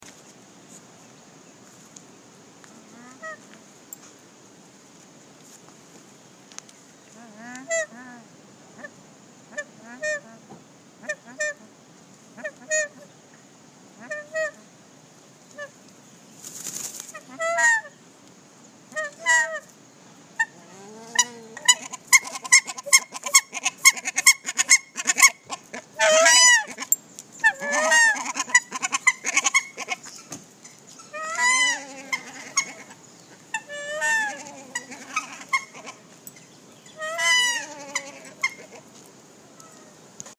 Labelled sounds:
Nene (Branta sandvicensis)
- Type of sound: call
- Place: Kilauea Lighthouse, Kauai County, Hawaii, United States
- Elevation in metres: 50
- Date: 2015-10-29 17:30
- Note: An array of honking type calls from a pair and some other birds in the background. Walking around in a parking lot about 3' from me